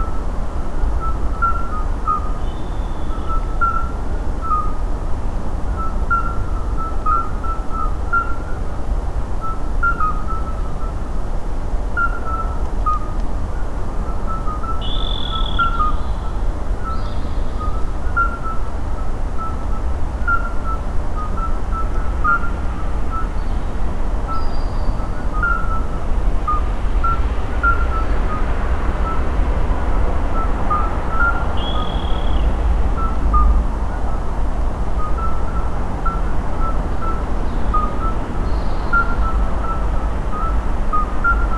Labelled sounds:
Water Rail (Rallus aquaticus)
- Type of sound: nocturnal flight call